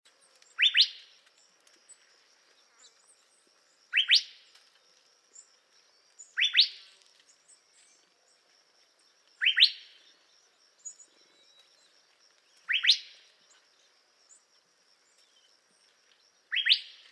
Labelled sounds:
Curve-billed Thrasher (Toxostoma curvirostre)
- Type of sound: call, song
- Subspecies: palmeri
- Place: Whitewater Draw WA, near McNeal, Cochise Co, Arizona, United States
- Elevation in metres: 1200
- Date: 2013-10-14 09:06
- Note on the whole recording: mostly 2- and a few 3-note phrases, the latter just adding another tall note like the second; one liquid phrase in the middle, some song phrases as the end; call structure like palmeri, but in zone of intergradation in terms of morphology (see Phillips et al. 1964, Rojas-Soto 2003 Auk); 3rd recording of this individual